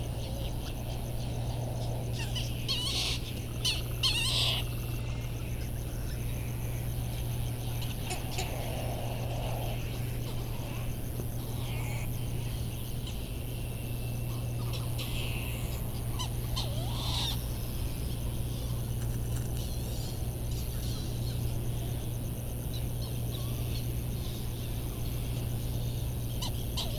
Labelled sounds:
Bonin Petrel (Pterodroma hypoleuca)